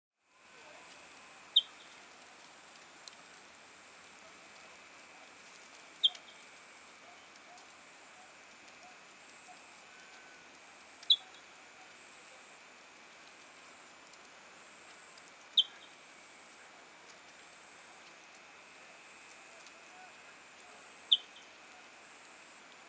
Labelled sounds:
Scrub Honeyeater (Microptilotis albonotatus)
- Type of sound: call
- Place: Tabubil, Western Province, Papua New Guinea
- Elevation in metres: 475
- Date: 2013-02-09 16:30
- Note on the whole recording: Tabubil airport